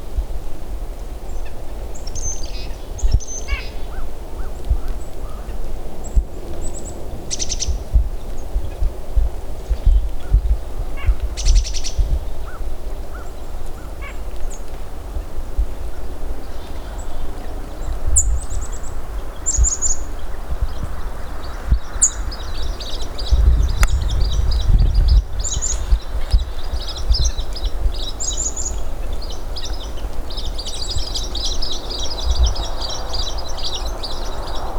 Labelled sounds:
American Tree Sparrow (Spizelloides arborea)